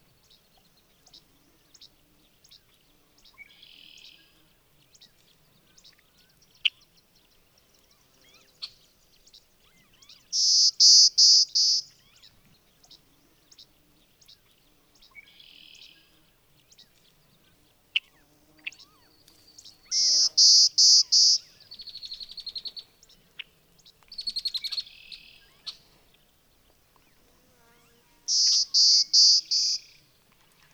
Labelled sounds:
Clay-colored Sparrow (Spizella pallida)
- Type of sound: song